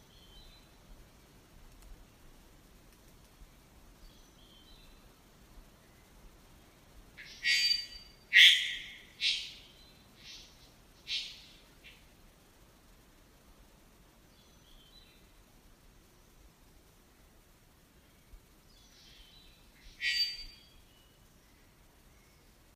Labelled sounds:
Three-wattled Bellbird (Procnias tricarunculatus)
- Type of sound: song